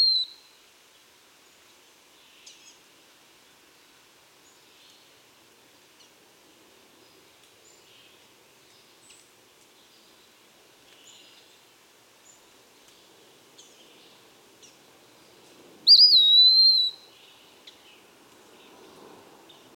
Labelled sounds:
Eastern Wood Pewee (Contopus virens)
- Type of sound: song